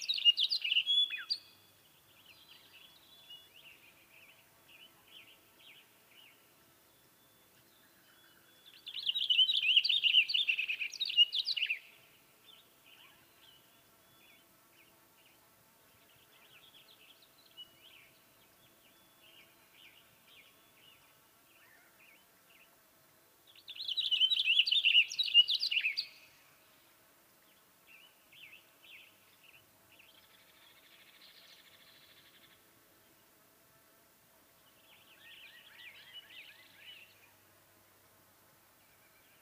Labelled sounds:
Cassin's Finch (Haemorhous cassinii)
- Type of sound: song